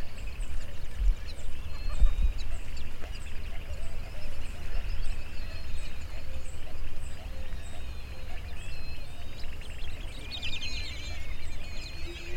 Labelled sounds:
West Indian Whistling Duck (Dendrocygna arborea)
- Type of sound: song